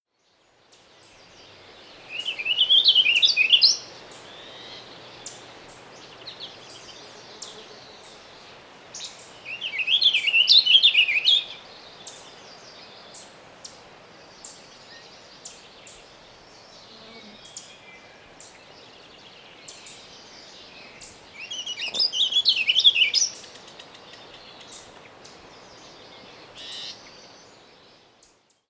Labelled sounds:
Warbling Vireo (Vireo gilvus)
- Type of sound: call, song
- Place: Porcupine Creek, 6 km E of St. Marie, Valley County, Montana, United States
- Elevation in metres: 750
- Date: 2015-06-20
- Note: Field Number: MT2015 JRS 08a; songs with call at end; mature riparian forest